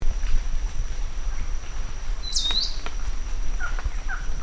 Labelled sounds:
Forest Elaenia (Myiopagis gaimardii)
- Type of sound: song
- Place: São Geraldo do Araguaia, Para, Brazil
- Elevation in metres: 140
- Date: 2009-04-16 07:30